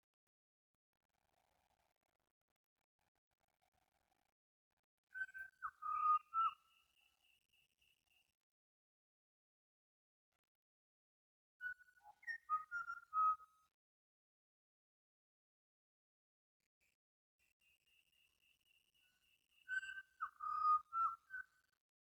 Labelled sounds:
Pied Butcherbird (Cracticus nigrogularis)
- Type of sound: song